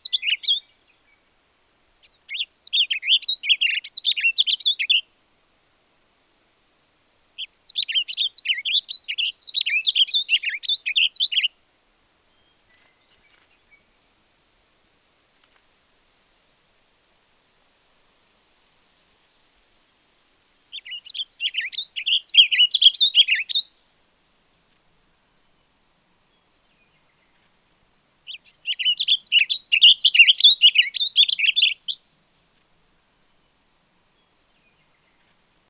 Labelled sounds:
Warbling Vireo (Vireo gilvus)
- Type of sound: song